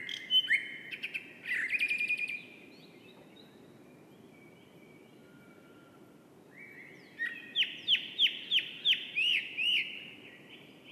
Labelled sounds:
Chinese Blackbird (Turdus mandarinus)